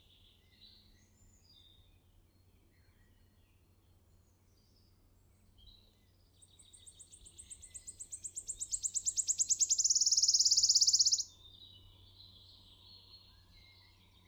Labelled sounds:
Wood Warbler (Phylloscopus sibilatrix)
- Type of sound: song